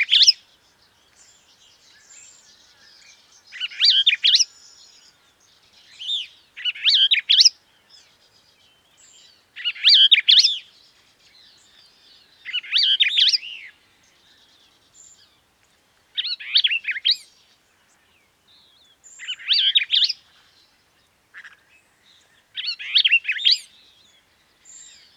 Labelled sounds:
Slaty Vireo (Vireo brevipennis)
- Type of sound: song